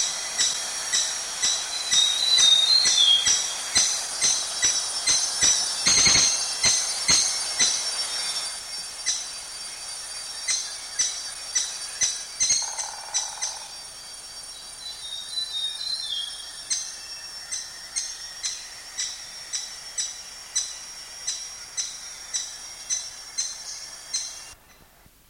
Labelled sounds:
Maroon Woodpecker (Blythipicus rubiginosus)
- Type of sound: call